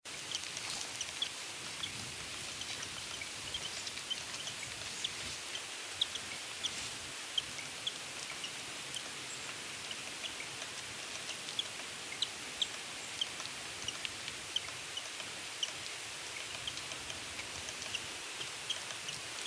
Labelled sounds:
White-throated Treerunner (Pygarrhichas albogularis)
- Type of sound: call
- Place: Laguna Rosada, Parque Nacional Lanín, San Martín de Los Andes, Neuquén, Argentina
- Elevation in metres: 970
- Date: 2018-07-19 17:30
- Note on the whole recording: DCB 749-6